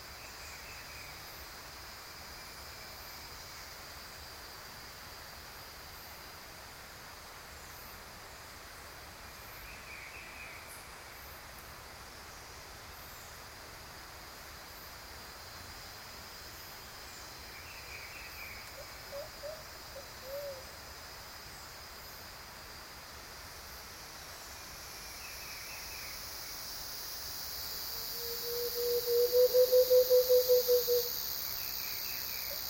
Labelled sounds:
Variegated Antpitta (Grallaria varia)
- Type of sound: song